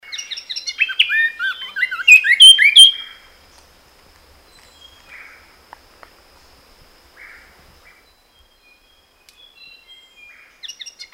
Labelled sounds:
African Hill Babbler (Sylvia abyssinica)
- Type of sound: song
- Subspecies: monachus
- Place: Mount Cameroon, Cameroon
- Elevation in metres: 1800
- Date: 2012-03-27